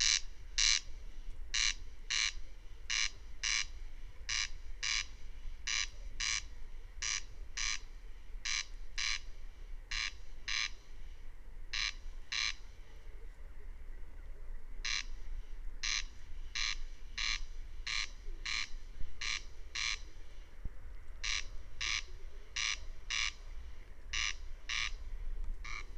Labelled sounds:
Corn Crake (Crex crex)
- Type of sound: song